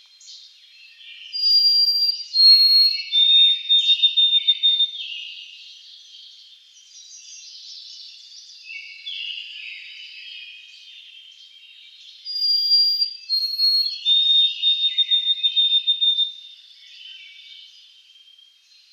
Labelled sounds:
White-throated Sparrow (Zonotrichia albicollis)
- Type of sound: song